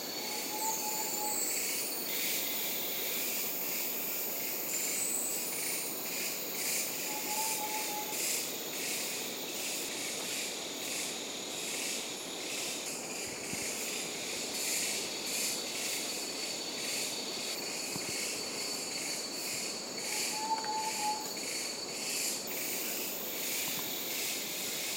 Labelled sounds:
Thrush-like Antpitta (Myrmothera campanisona)
- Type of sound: song